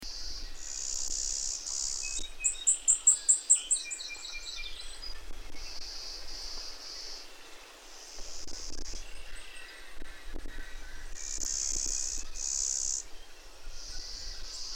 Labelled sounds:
Blackpoll Warbler (Setophaga striata)
- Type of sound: song
- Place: 3 km south of Fishing Lake, SK, Canada
- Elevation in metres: 3
- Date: 2013-05-25 06:28